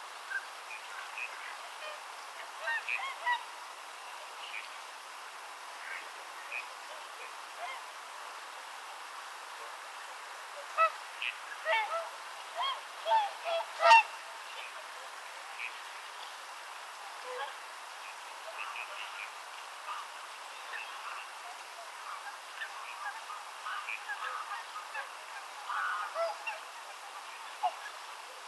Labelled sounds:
Whooper Swan (Cygnus cygnus)